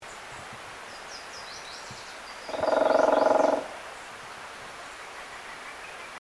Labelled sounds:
Northern Flicker (Colaptes auratus)
- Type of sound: drumming
- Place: Elko County, Nevada, United States
- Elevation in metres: 2000
- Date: 2018-07-07 06:30